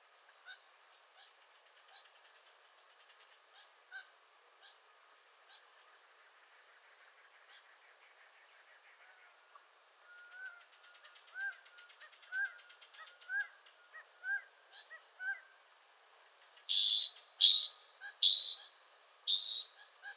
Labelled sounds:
Loggerhead Shrike (Lanius ludovicianus)
- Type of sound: call